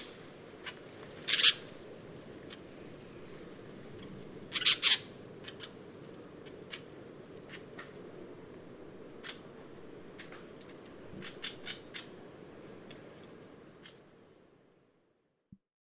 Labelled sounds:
Rarotonga Monarch (Pomarea dimidiata)
- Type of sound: call